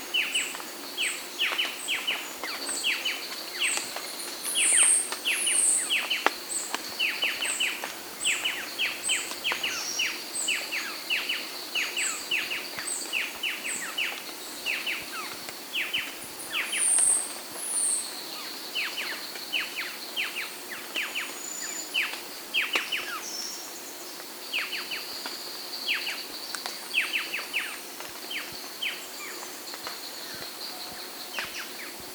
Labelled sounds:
Plain Antvireo (Dysithamnus mentalis)
- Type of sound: call